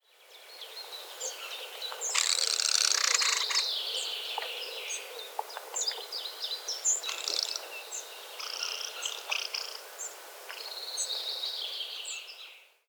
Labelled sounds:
Mistle Thrush (Turdus viscivorus)
- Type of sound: call, flight call
- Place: Ruotila, Kouvola, Kymenlaakso, Finland
- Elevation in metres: 40
- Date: 2017-05-26 08:07